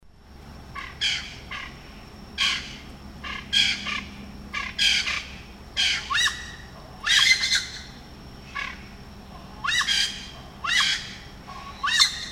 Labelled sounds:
Plain Chachalaca (Ortalis vetula)
- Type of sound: call
- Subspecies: vetula
- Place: Entrada a Sitio Arqueológico El Rastrojón, Copán Ruinas, Copán, Honduras
- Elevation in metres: 700
- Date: 2014-10-17 07:00